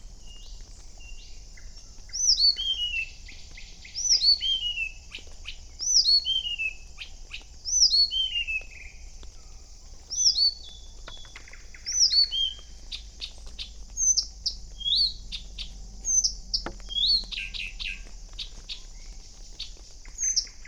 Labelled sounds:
Blyth's Reed Warbler (Acrocephalus dumetorum)
- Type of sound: song